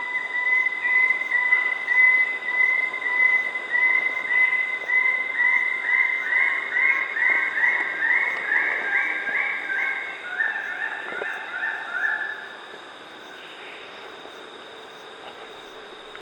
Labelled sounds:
Lesser Bird-of-paradise (Paradisaea minor)
- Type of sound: call